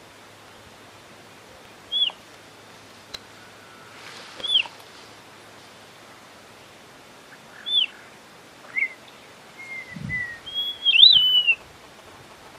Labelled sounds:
Grey Monjita (Nengetus cinereus)